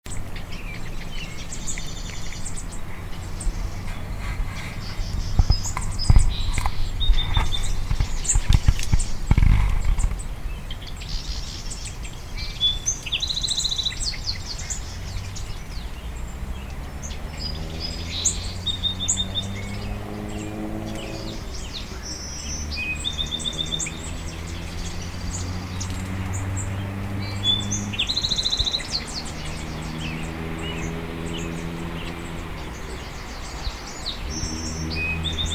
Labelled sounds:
American Yellow Warbler (Setophaga aestiva)
- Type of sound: call, flight call
- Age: nestling
- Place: Swan Lake, Victoria, Vancouver Island, BC, Canada
- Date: 2012-07-07 20:00